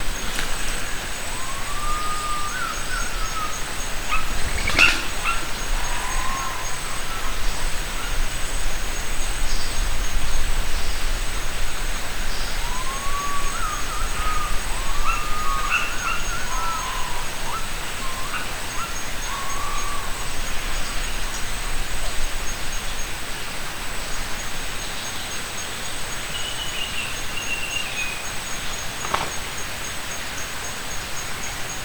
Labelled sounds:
Madagascar Green Pigeon (Treron australis)
- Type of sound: song
- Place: Northeast Montagne des Français, Madagascar
- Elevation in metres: 140
- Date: 2021-06-22 07:00